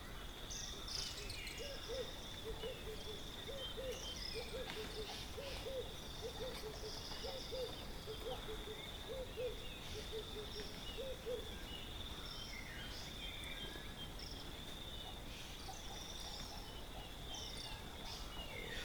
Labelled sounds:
African Palm Swift (Cypsiurus parvus)
- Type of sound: call